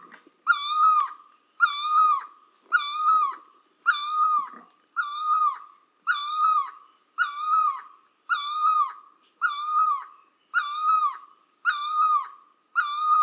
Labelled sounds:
Great Barbet (Psilopogon virens)
- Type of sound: song
- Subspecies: virens
- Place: Pak Sha O, Sai Kung District, New Territories, Hong Kong, China
- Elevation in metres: 70
- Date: 2020-03-30 17:30
- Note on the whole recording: Evergreen broadleaf secondary forest. 8dB NR. Same as bird in XC881680